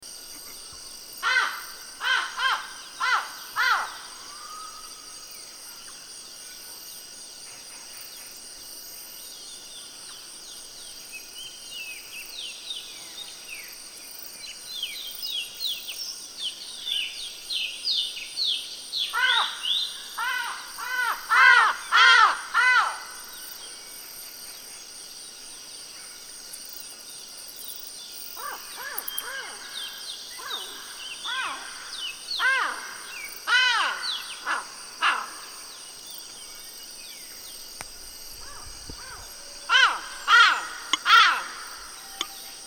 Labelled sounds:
White-billed Crow (Corvus woodfordi)
- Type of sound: call
- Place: Isabel Island - 500m sw of Tiratonga village, Solomon Islands
- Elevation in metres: 550
- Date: 2015-09-22 18:11